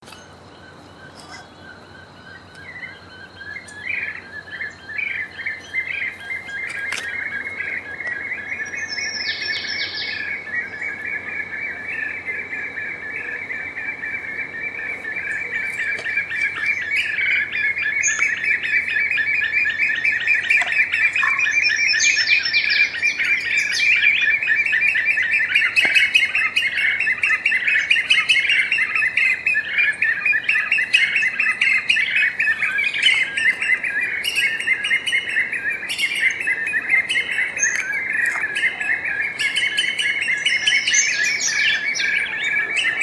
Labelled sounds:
Black-fronted Nunbird (Monasa nigrifrons)
- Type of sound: song
- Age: adult
- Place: Setor Samambaia, mata seca, perto da UFG-Agronomia, Goiânia-Goiás, Brazil
- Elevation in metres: 750
- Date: 2021-06-08 8:29